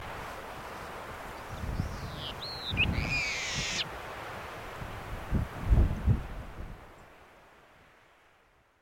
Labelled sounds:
Long-tailed Meadowlark (Leistes loyca)
- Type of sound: song
- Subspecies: loyca
- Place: Estancia Nahuel Huapi, Bariloche, Río Negro, Argentina
- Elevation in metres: 950
- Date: 2017-11-03 14:00